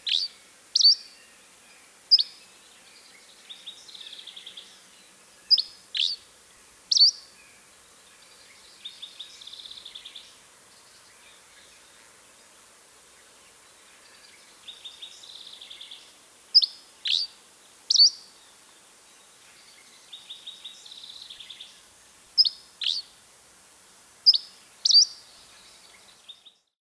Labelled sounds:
American Dusky Flycatcher (Empidonax oberholseri)
- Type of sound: song